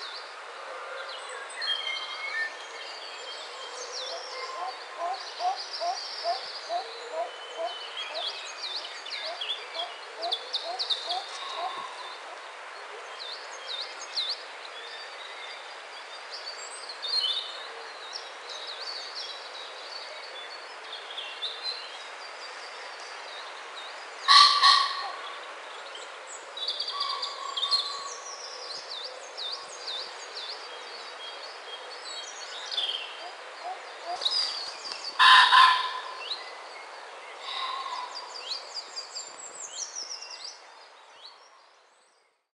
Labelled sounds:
Common Pheasant (Phasianus colchicus)